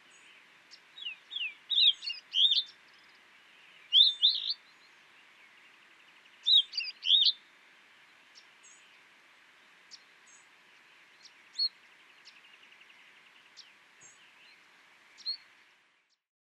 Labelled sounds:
Streaked Rosefinch (Carpodacus rubicilloides)
- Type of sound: song